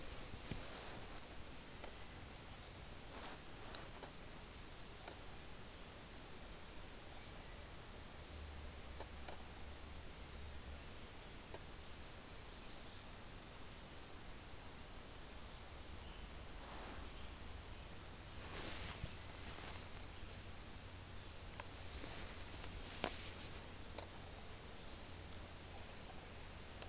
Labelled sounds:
Worm-eating Warbler (Helmitheros vermivorum)
- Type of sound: song
- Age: adult
- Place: G.R. Thompson WMA--Trillium Trail, United States
- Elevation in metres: 650
- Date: 2022-05-21 7:56